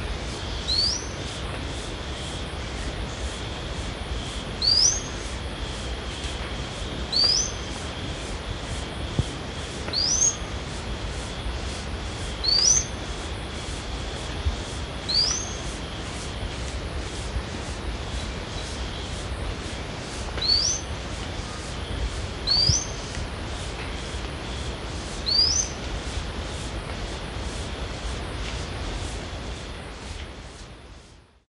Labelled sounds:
Blue-rumped Manakin (Lepidothrix isidorei)
- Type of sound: call